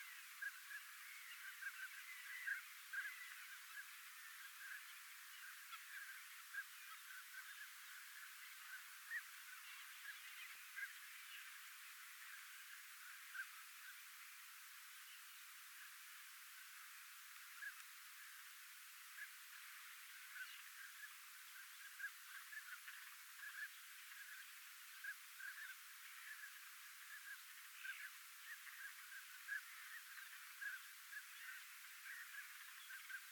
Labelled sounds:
Northern Pintail (Anas acuta)
- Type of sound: call
- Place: Saint-Loup, Charente-Maritime, Nouvelle-Aquitaine, France
- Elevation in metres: 20
- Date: 2021-03-05 15:00
- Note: A group of more than 500 individuals in a migratory stopover